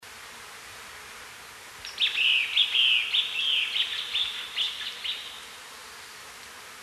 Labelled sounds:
Yellow-bellied Elaenia (Elaenia flavogaster)
- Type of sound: song
- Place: Rio Peruaçu, Parque Nacional Cavernas do Peruaçu, Januária, Minas Gerais, Brazil
- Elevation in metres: 590
- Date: 2003-08-07 14:53